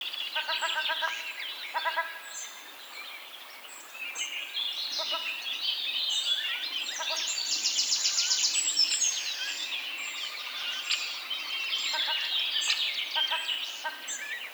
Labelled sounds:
Ruddy Shelduck (Tadorna ferruginea)
- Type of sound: call
- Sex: female, male
- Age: juvenile
- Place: beaver marsh behind Klingelbächel, near Thaining, Landsberg am Lech, Oberbayern, Bayern, Germany
- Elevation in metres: 650
- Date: 2023-06-10 07:05
- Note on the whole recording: calls of a pair of Ruddy Goose leading at least 4 chicks